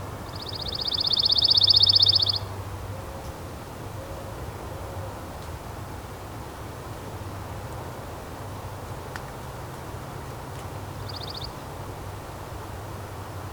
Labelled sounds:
Pine Warbler (Setophaga pinus)
- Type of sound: song
- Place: Singleton, Grimes County, Texas, United States
- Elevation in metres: 100
- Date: 1990-04-01 11:00